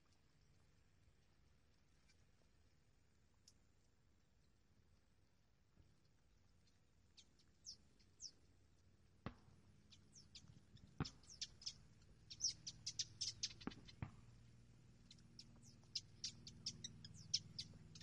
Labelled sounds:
Black-headed Weaver (Ploceus melanocephalus)